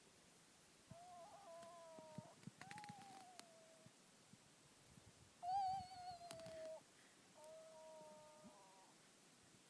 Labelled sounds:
Zino's Petrel (Pterodroma madeira)
- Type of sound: song
- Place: Pico do Arieiro, Madeira, Portugal
- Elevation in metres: 1600
- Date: 2016-06-19 23:00